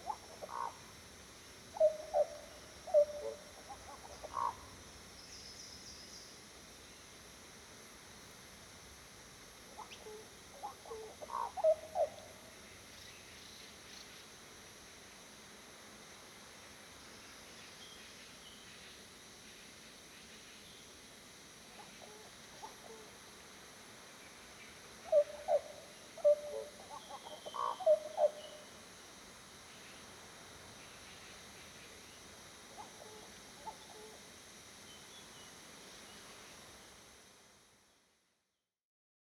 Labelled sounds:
Black Butcherbird (Melloria quoyi)
- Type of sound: song